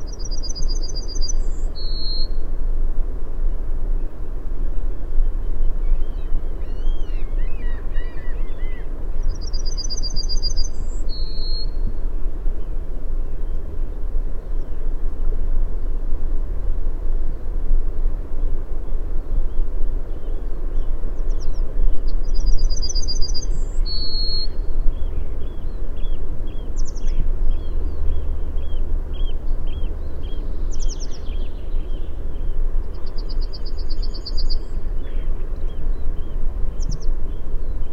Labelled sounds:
Yellowhammer (Emberiza citrinella)
- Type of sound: song